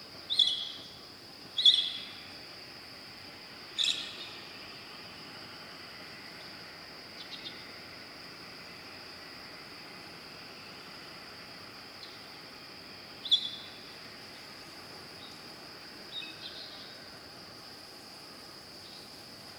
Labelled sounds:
Red-billed Starling (Spodiopsar sericeus)
- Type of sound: call